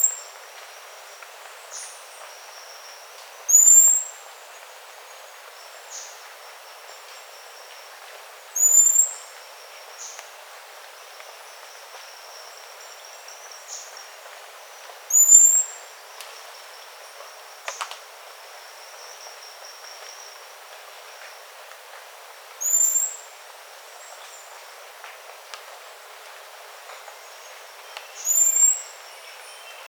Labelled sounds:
Orange-breasted Fruiteater (Pipreola jucunda)
- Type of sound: song